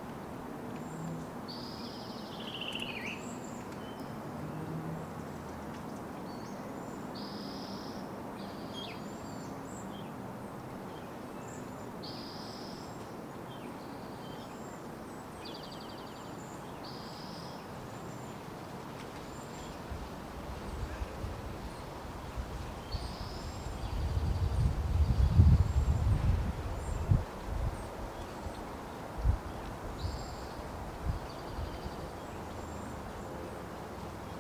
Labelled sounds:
Purple Finch (Haemorhous purpureus)
- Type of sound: song